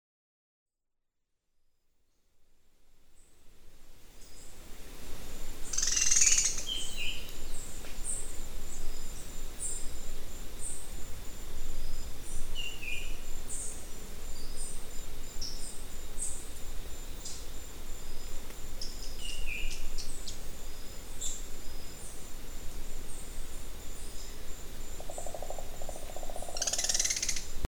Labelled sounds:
'Serra do Lontras' Treehunter (Heliobletus sp)
- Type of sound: song
- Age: adult
- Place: Poções/Bahia, Brazil
- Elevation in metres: 1100
- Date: 2020-08-22 2:26